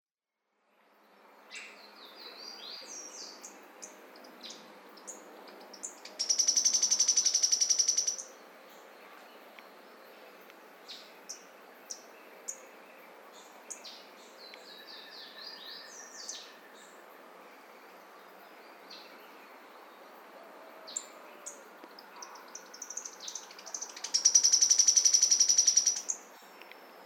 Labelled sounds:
Sharp-billed Treehunter (Heliobletus contaminatus)
- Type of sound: song
- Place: RPPN Fazenda Renópolis, Santo Antônio do Pinhal, São Paulo, Brazil
- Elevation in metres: 1400
- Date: 2017-05-28 08:30